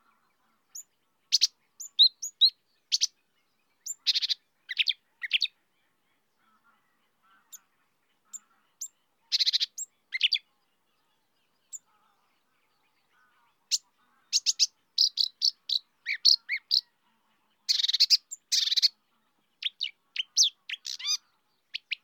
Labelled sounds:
Marsh Warbler (Acrocephalus palustris)
- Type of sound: song